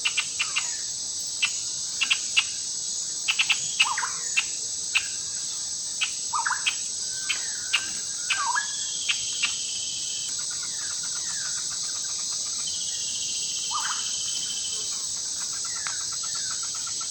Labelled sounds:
Fasciated Antshrike (Cymbilaimus lineatus)